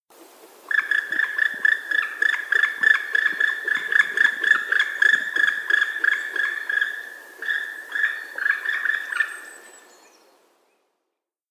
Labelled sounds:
Black Woodpecker (Dryocopus martius)
- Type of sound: flight call
- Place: Corcelles-Cormondrèche, Boudry, Canton of Neuchâtel, Switzerland
- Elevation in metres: 700
- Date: 2018-01-13 11:30